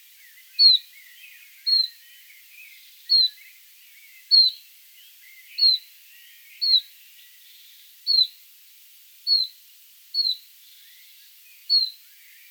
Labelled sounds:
Mountain Chiffchaff (Phylloscopus sindianus)